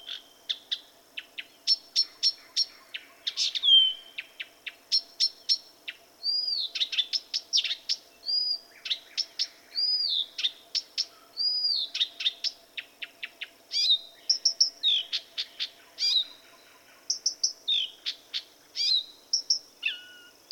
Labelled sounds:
Blyth's Reed Warbler (Acrocephalus dumetorum)